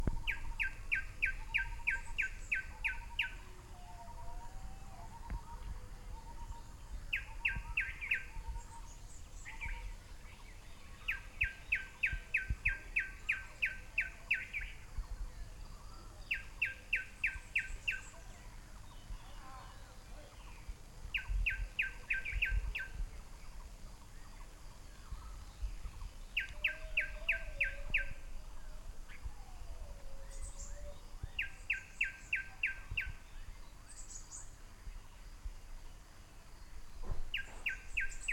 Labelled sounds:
Pin-striped Tit-Babbler (Mixornis gularis)
- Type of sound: call, song
- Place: Garbhanga Forest (near Guwahati), Kamrup Metropolitan, Assam, India
- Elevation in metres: 90
- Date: 2019-04-22 10:30